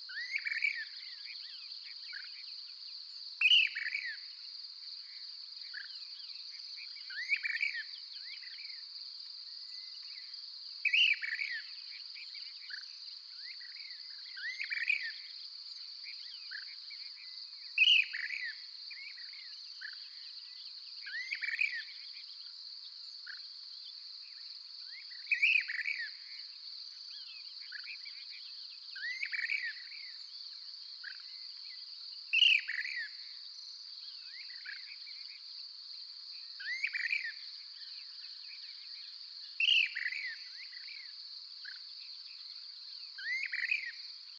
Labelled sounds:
Brown-crested Flycatcher (Myiarchus tyrannulus)
- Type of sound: dawn song